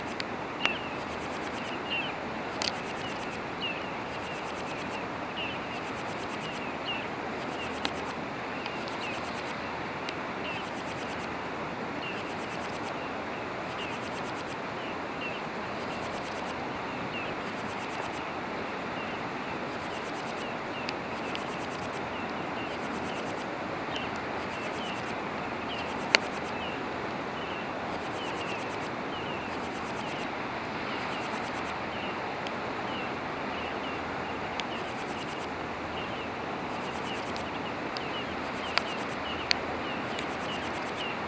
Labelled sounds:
Ruddy Turnstone (Arenaria interpres)